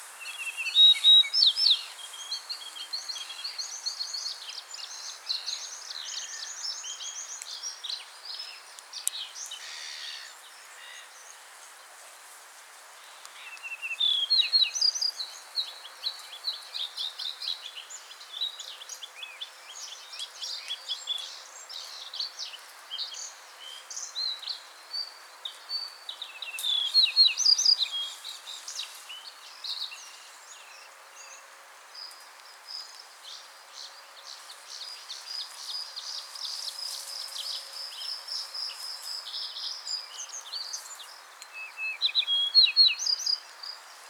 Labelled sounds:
Bluethroat (Luscinia svecica)
- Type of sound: song
- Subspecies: svecica
- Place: Parfenovka, Irkutsky District, Irkutskaya oblast', Russian Federation
- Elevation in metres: 420
- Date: 2019-06-17 05:00